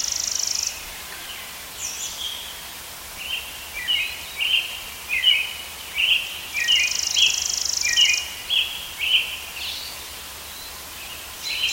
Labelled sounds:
Chipping Sparrow (Spizella passerina)